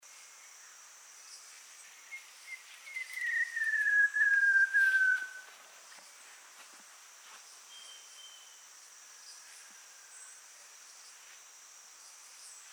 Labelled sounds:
Red-tailed Bristlebill (Bleda syndactylus)
- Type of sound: song
- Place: Kirimia, Semuliki National Park, Bundibugyo, Western Region, Uganda
- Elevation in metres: 700
- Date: 2015-03-07 14:27
- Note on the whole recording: Presumably same individual as in XC283890. Habitat: primary evergreen forest